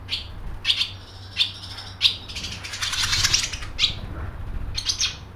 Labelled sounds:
Barn Swallow (Hirundo rustica)
- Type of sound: call
- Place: Comarca Metropolitana de Sevilla (near Coria del Río), Sevilla, Andalucía, Spain
- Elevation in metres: 30
- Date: 2021-04-23 10:00